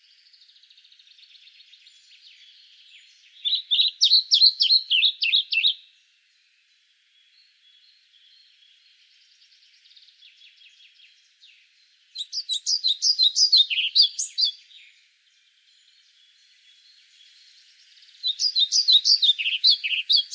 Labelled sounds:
European Pied Flycatcher (Ficedula hypoleuca)
- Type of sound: song